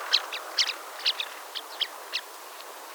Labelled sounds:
Blyth's Pipit (Anthus godlewskii)
- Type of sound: call, flight call
- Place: Baikal Ringing Station, Tankhoy, Irkutsk, Russian Federation
- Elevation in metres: 440
- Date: 2018-05-15 16:35
- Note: Volume increase and high pass filter used. Two birds. Resting in an open grass field (a total 15 birds in area)